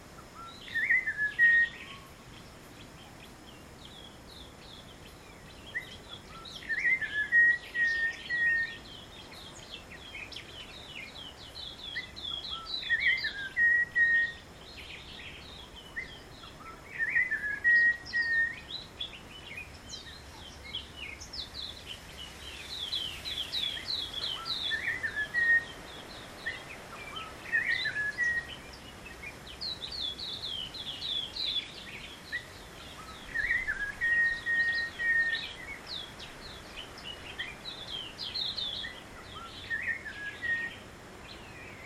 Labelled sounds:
Chorister Robin-Chat (Cossypha dichroa)
- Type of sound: song
- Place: Dassie Trail (near East London), Amatole, Eastern Cape, South Africa
- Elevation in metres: 10
- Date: 2021-12-26 17:00